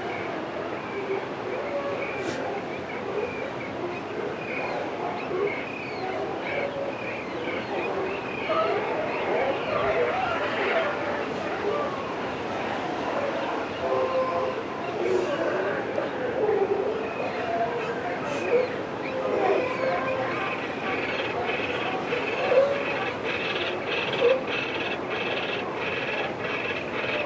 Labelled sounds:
Cassin's Auklet (Ptychoramphus aleuticus)
- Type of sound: song